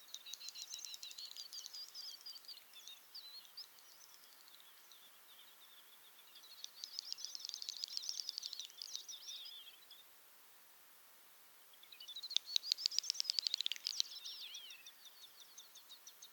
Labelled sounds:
Great Snipe (Gallinago media)
- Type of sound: song